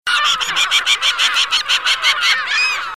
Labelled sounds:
Dolphin Gull (Leucophaeus scoresbii)
- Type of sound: call
- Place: Punta Gusano, Puerto Williams, Chile
- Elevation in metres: 0
- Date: 2010-01-16